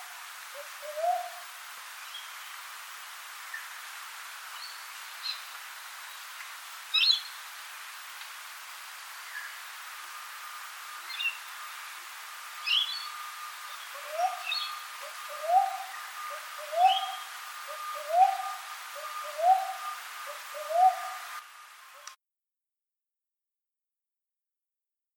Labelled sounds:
Brown Cuckoo-Dove (Macropygia phasianella)
- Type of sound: song